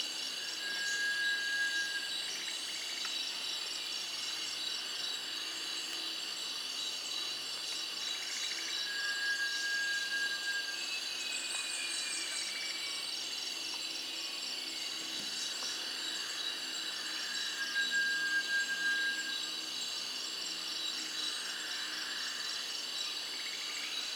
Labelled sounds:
Rail-babbler (Eupetes macrocerus)
- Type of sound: dawn song, song
- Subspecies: macrocerus
- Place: Panti Bird Sanctuary, Johor, Malaysia
- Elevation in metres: 10
- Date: 2023-09-03 06:30
- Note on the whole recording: Bird calling hidden but seemingly close to the track, seems unbothered by the abrupt automatic starting of my car engine (which I edited out with Audacity), but at 4:10 likely got chased away by a Rufous-tailed Shama and stopped calling